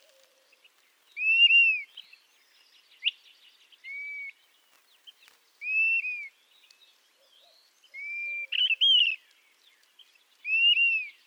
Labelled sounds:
Dusky-capped Flycatcher (Myiarchus tuberculifer)
- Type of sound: dawn song